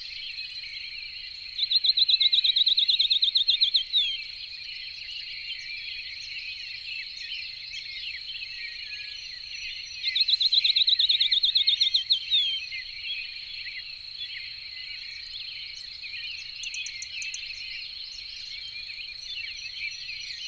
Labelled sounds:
Field Sparrow (Spizella pusilla)
- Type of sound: song
- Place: Upper Moreland Township (near Bryn Athyn), Montgomery County, Pennsylvania, United States
- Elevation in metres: 80
- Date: 2012-06-19 04:58
- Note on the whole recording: "dawn" song